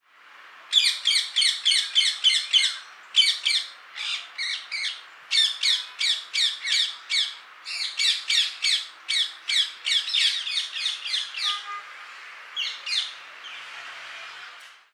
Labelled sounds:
Rose-ringed Parakeet (Psittacula krameri)
- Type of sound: call
- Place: Foro Umberto I - Piazza Kalsa (near Palermo), Città metropolitana di Palermo, Sicilia, Italy
- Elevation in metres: 0
- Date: 2022-10-27 19:45